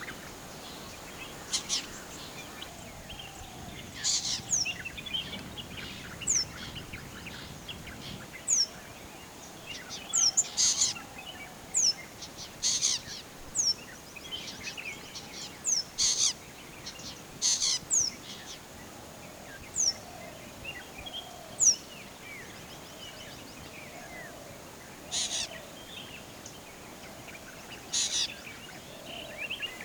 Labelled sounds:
Bay-backed Shrike (Lanius vittatus)